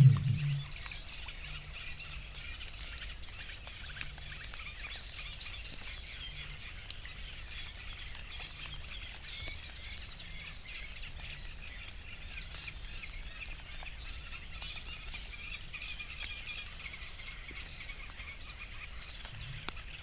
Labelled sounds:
Eurasian Bittern (Botaurus stellaris)
- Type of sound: song